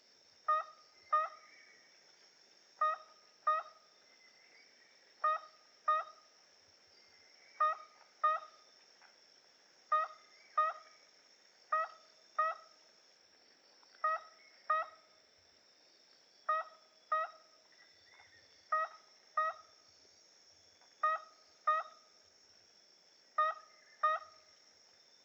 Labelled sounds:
Slaty-legged Crake (Rallina eurizonoides)
- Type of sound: song